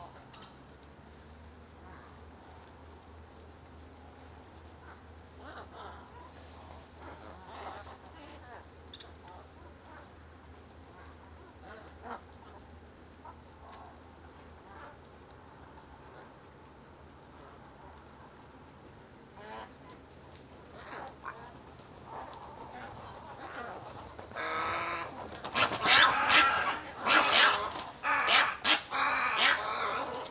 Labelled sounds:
Little Egret (Egretta garzetta)
- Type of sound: call